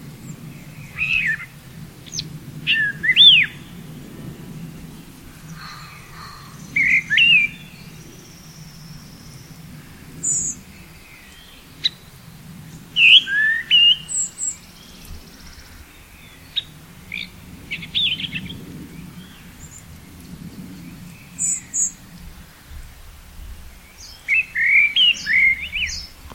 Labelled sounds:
Chinese Thrush (Turdus mupinensis)
- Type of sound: song